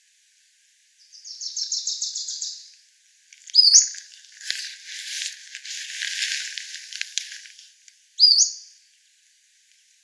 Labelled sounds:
Pacific-slope Flycatcher (Empidonax difficilis)
- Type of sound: song
- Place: Elk Creek Ridge Road South Side, Bridge, Coos County, Oregon, United States
- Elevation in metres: 320
- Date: 2021-05-19 11:16